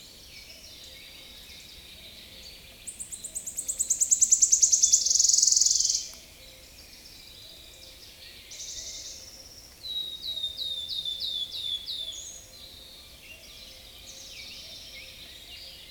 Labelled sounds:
Wood Warbler (Phylloscopus sibilatrix)
- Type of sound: song